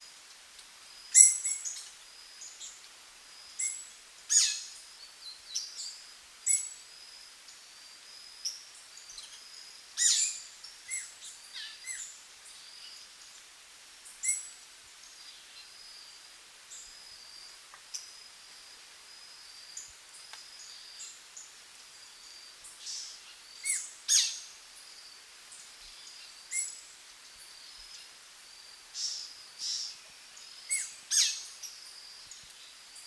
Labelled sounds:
Black-throated Grosbeak (Saltator fuliginosus)
- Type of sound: call
- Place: Doutor Pedrinho, Santa Catarina, Brazil
- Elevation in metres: 500
- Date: 2016-05-21 14:50